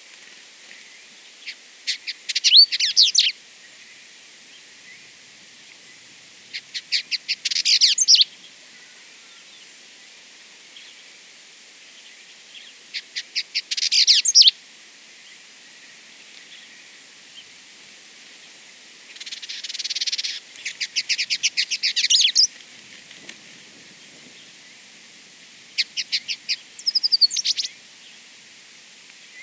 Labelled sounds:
Purple Indigobird (Vidua purpurascens)
- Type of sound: song